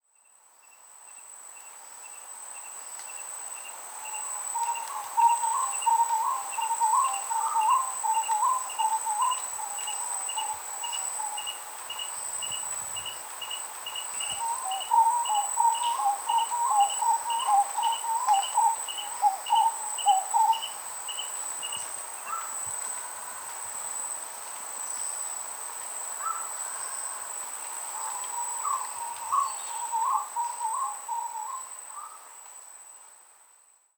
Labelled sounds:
Marbled Wood Quail (Odontophorus gujanensis)
- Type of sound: song
- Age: adult
- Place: Reserva San Fransisco, Torti, Panama
- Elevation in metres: 90
- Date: 2023-12-24 10:49